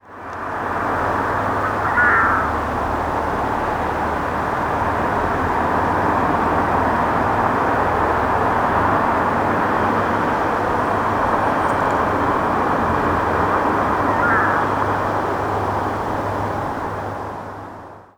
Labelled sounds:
Red-throated Loon (Gavia stellata)
- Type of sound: nocturnal flight call
- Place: Tartu, Tartu City, Tartu maakond, Estonia
- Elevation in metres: 70
- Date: 2019-10-21 22:00